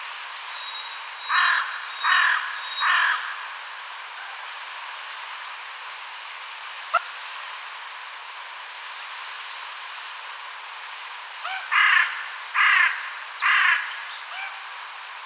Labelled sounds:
Carrion Crow (Corvus corone)
- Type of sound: call
- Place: Baikal Ringing Station, Tankhoy, Irkutsk, Russian Federation
- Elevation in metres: 440
- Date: 2018-05-24 05:10